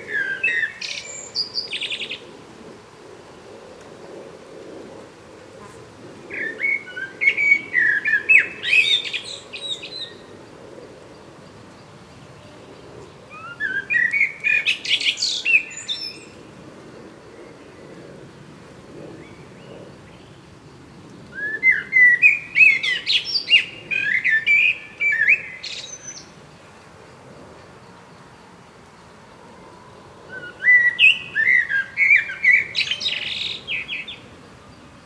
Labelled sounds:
Common Blackbird (Turdus merula)
- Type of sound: song